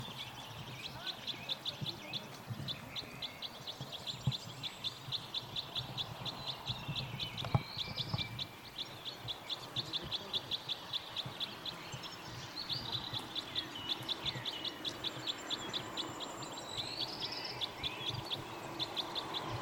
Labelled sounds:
Red Crossbill (Loxia curvirostra)
- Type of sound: song
- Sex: male
- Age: adult
- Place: Espace naturel sensible du Lac Genin (near Charix), Ain, Auvergne-Rhône-Alpes, France
- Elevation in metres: 850
- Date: 2021-05-20 09:00